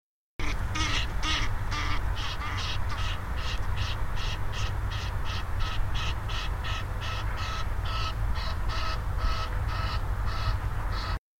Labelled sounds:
Egyptian Goose (Alopochen aegyptiaca)
- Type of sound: call
- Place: Tübingen-Hirschau, Baden-Württemberg, Germany
- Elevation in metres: 335
- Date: 2011-02-25 13:00
- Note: foraging pair flushed by me